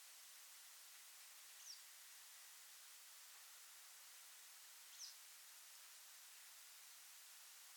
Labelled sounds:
Western Yellow Wagtail (Motacilla flava)
- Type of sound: nocturnal flight call
- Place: Arrondissement de la Rochelle (near Saint-Martin-de-Ré), Charente-Maritime, Nouvelle-Aquitaine, France
- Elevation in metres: 10
- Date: 2021-10-15 02:00